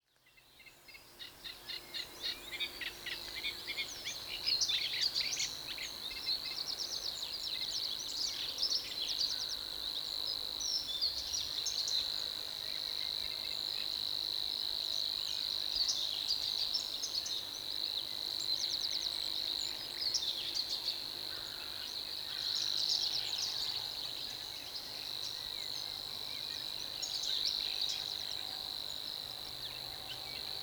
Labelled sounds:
Savi's Warbler (Locustella luscinioides)
- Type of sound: song
- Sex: male
- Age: adult
- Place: Brabrand, Aarhus Municipality, Central Denmark Region, Denmark
- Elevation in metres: 0
- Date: 2022-05-29 06:25